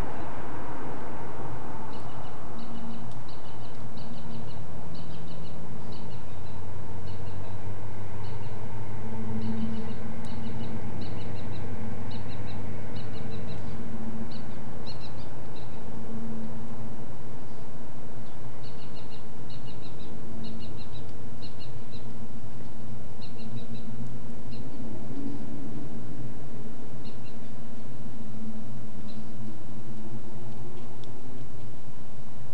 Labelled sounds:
Little Owl (Athene noctua)
- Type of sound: begging call